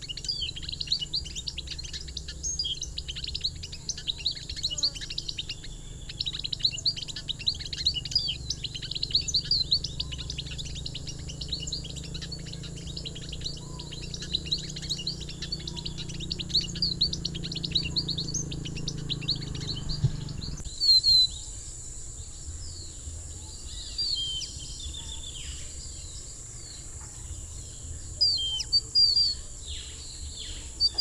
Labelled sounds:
Scrub Euphonia (Euphonia affinis)